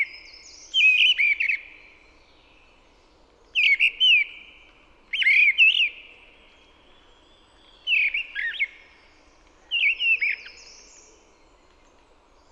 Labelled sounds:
Mistle Thrush (Turdus viscivorus)
- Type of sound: song